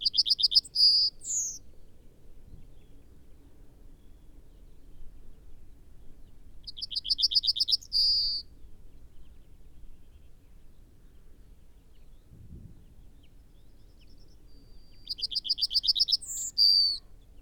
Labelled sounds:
Yellowhammer (Emberiza citrinella)
- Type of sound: song